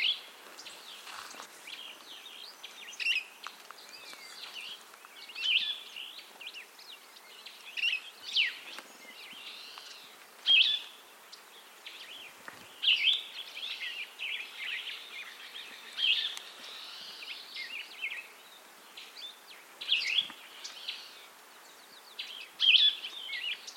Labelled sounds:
Plumbeous Vireo (Vireo plumbeus)
- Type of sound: song